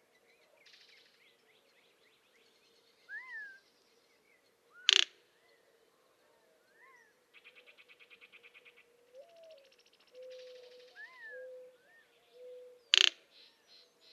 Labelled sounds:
Greater Roadrunner (Geococcyx californianus)
- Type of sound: bill rattle